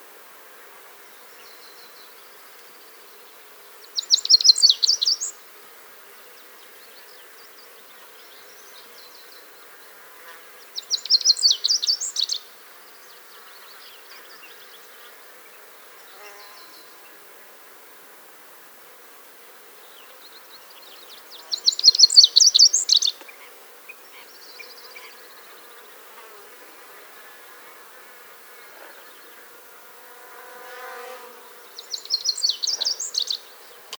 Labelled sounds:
Lazuli Bunting (Passerina amoena)
- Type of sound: song